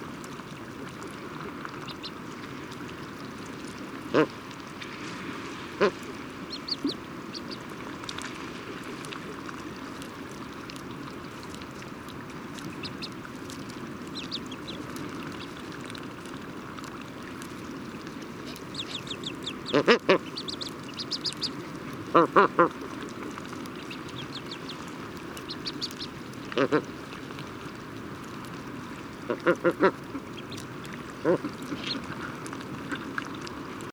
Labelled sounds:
Kelp Goose (Chloephaga hybrida)
- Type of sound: call